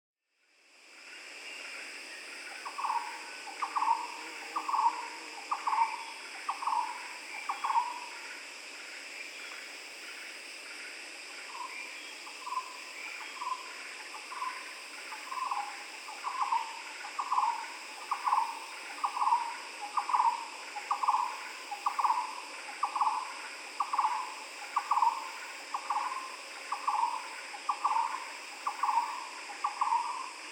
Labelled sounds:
Black-browed Barbet (Psilopogon oorti)
- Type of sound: song
- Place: Fraser's Hill, Pahang, Malaysia
- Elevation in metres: 1200
- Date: 2019-09-12 10:30